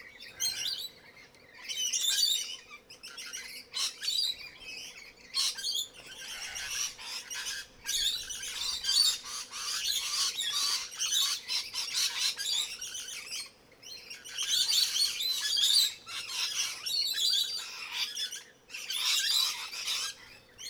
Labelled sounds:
Rainbow Lorikeet (Trichoglossus moluccanus)